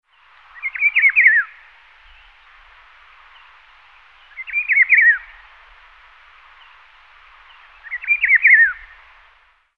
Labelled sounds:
Rufous-browed Peppershrike (Cyclarhis gujanensis)
- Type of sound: song
- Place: Villa General Belgrano, Cordoba, Argentina
- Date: 2001-10-29